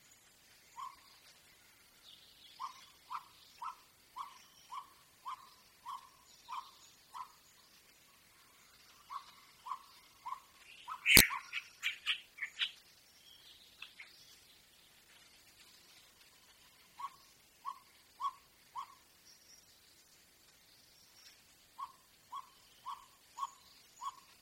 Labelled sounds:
Chestnut-rumped Babbler (Stachyris maculata)
- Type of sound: call, song
- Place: Way Kambas NP, Lampung, Sumatra, Indonesia
- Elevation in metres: 30
- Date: 2015-03-05 08:00